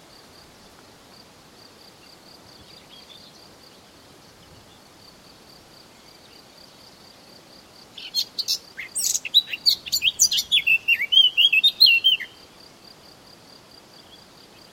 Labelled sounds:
Eurasian Blackcap (Sylvia atricapilla)
- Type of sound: song